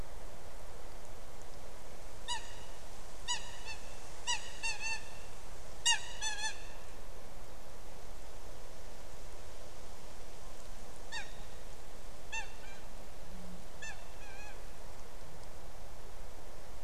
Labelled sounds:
Eurasian Coot (Fulica atra)
- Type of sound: nocturnal flight call
- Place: Arrondissement d'Arles (near Arles), Bouches-du-Rhone, Provence-Alpes-Côte d'Azur, France
- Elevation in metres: 0
- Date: 2024-04-02 05:00